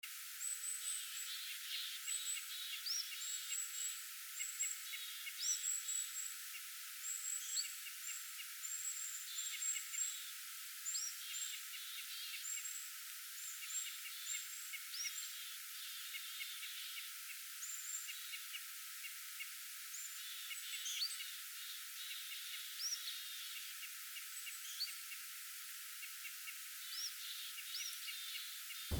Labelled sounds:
Red Crossbill (Loxia curvirostra)
- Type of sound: call
- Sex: female
- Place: Urzhumka, Zvenigovsky District, Mari El Republic, Russian Federation
- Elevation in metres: 60
- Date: 2014-03-30 08:00